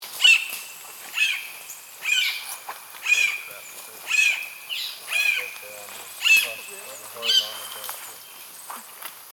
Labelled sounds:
Ridgway's Hawk (Buteo ridgwayi)
- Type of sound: call
- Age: adult
- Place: Paraiso Caño Hondo, Hato Mayor, Dominican Republic
- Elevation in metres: 20
- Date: 2023-02-02 08:30
- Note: About 20m away on edge of forest and cow pastures